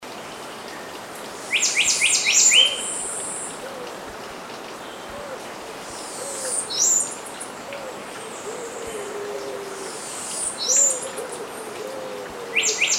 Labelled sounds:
Puerto Rican Bullfinch (Melopyrrha portoricensis)
- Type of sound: song
- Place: Casa Cubuy, El Yunque NP, Puerto Rico
- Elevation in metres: 400
- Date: 2009-04-04 07:15
- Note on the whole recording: Song from male. Unseen